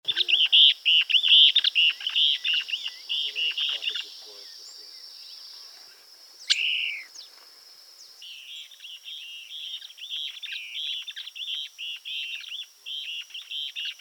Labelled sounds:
Yellow-bellied Elaenia (Elaenia flavogaster)
- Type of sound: call
- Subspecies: flavogaster
- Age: adult
- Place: near Atén, Franz Tamayo, Departamento de La Paz, Bolivia
- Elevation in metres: 1500
- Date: 2023-10-24 06:33
- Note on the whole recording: fragment of excited call series (song) at the start; interval shortened at 0:06 for one burry call, the chip at the start of it from an unknown species; interval shortened at 0:08 for excited call series, complete but not fully on mic at the start; what I am calling Yellow-bellied here is only mildly crested and not very yellow on the belly; shortened at 0:15 with excited series then and at 2:03 with nothing in between by Yellow-bellied, some faint calls in between possibly Lesser; shortened at 2:08, another excited series; shortened at 2:15, 2:18